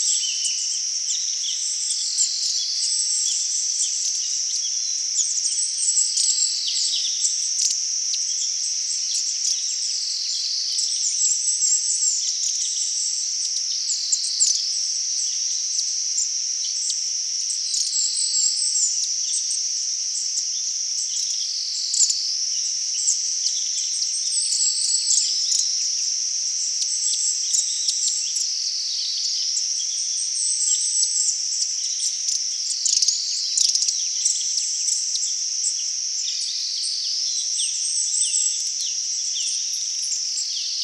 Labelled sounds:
Black-throated Bushtit (Aegithalos concinnus)
- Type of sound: call